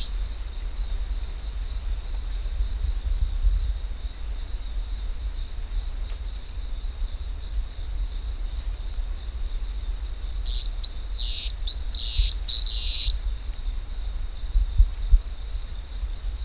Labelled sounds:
Scaled Antbird (Drymophila squamata)